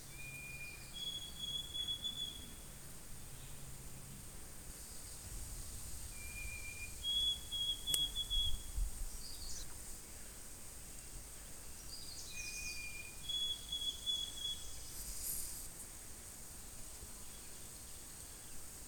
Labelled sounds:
White-throated Sparrow (Zonotrichia albicollis)
- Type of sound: song
- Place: Les Laurentides Regional County Municipality (near Mont-Tremblant), Laurentides, Quebec, Canada
- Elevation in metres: 260
- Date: 2023-06-15 11:30
- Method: in the hand